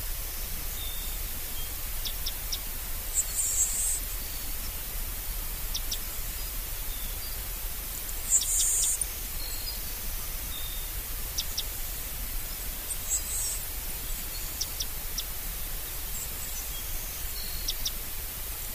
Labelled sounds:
Sedge Wren (Cistothorus stellaris)